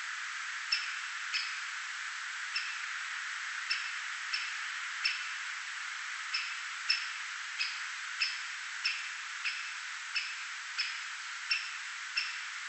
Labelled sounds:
Great Spotted Woodpecker (Dendrocopos major)
- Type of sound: call